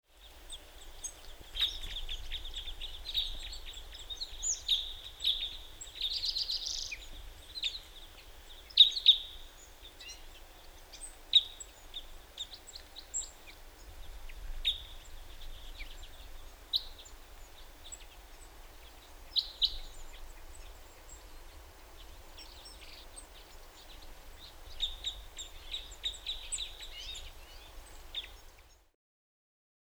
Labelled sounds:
Red Crossbill (Loxia curvirostra)
- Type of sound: flight call
- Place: Gmina Lipowiec Kościelny, mławski, mazowieckie, Poland
- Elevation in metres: 170
- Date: 2017-01-27 11:30